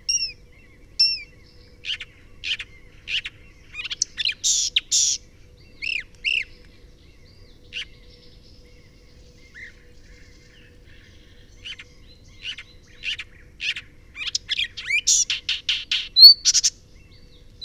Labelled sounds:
Marsh Warbler (Acrocephalus palustris)
- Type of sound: song